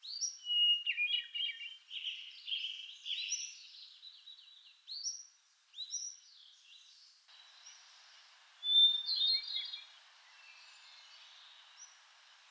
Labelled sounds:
Hermit Thrush (Catharus guttatus)
- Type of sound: song